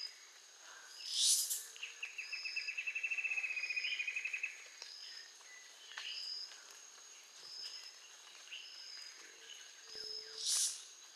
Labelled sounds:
Straight-billed Woodcreeper (Dendroplex picus)